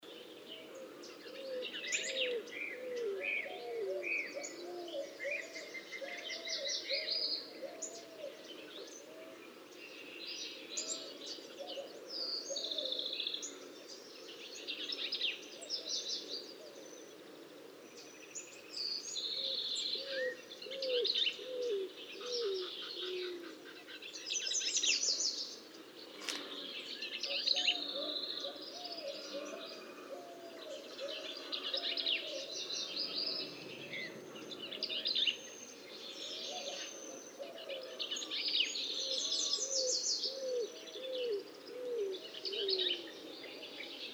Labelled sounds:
Greater Roadrunner (Geococcyx californianus)
- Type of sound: song
- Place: San Bernardino National Wildlife Refuge, Cochise County, Arizona, United States
- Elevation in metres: 1100
- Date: 2016-05-03 07:31
- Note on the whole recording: Individual No 2 recorded on this date; not seen; singing from down inside a mesquite bosque